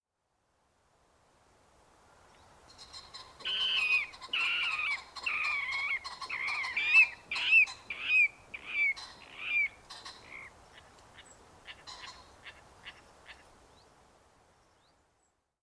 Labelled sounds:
Water Rail (Rallus aquaticus)
- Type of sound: call
- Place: Sentina Natural Regional Reserve, San Benedetto del Tronto, AP, Italy
- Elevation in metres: 0
- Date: 2018-11-13 15:00
- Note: Two birds calling from a blackberry bush